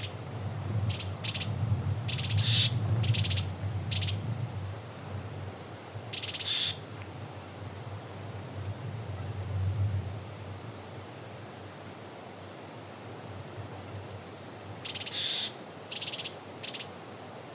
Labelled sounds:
Mexican Chickadee (Poecile sclateri)
- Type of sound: call